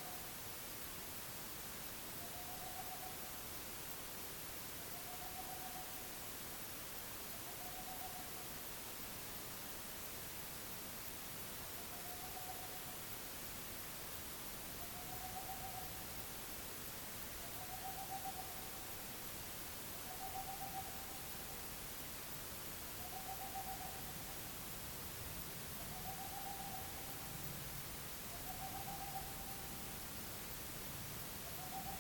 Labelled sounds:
Boreal Owl (Aegolius funereus)